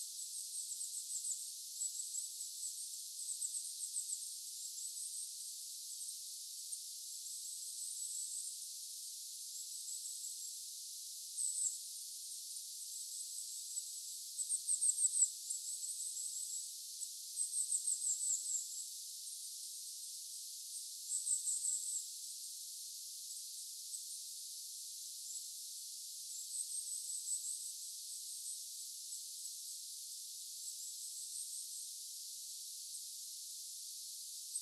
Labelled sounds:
Goldcrest (Regulus regulus)
- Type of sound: call